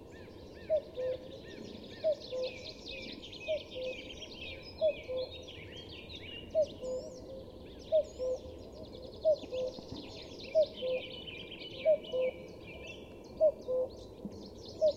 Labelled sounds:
Common Cuckoo (Cuculus canorus)
- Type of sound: song